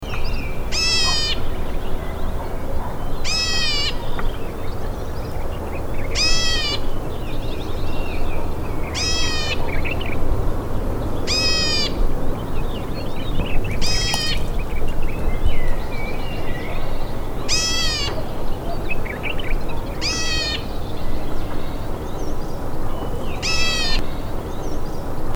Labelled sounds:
Black Bulbul (Hypsipetes leucocephalus)
- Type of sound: call
- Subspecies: sinensis
- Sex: male
- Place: Hills west of Shuhe, near Lijiang, Yunnan, China
- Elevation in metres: 2500
- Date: 2012-06-09 07:00